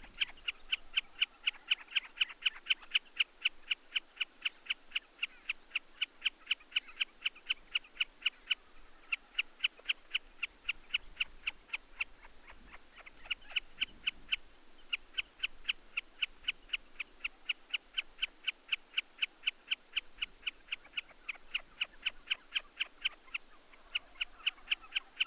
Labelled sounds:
Common Snipe (Gallinago gallinago)